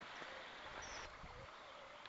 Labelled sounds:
Common Kingfisher (Alcedo atthis)
- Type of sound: flight call
- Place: Medvedevskiy rayon, Mari El Republic, Russian Federation
- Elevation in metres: 70
- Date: 2013-05-20 08:00